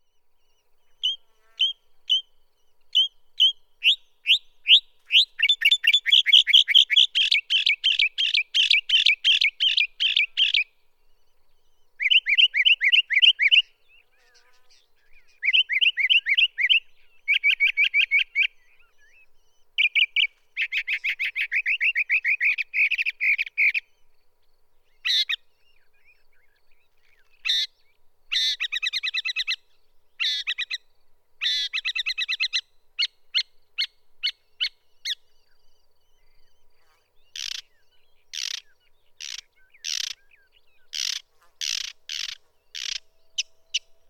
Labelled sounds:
Northern Mockingbird (Mimus polyglottos)
- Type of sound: song
- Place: Stateline Road, Rodeo, New Mexico, United States
- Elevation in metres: 1260
- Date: 2008-07-13 08:03